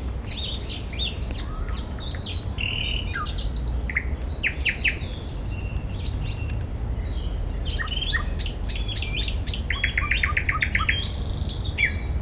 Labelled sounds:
Thrush Nightingale (Luscinia luscinia)
- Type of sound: song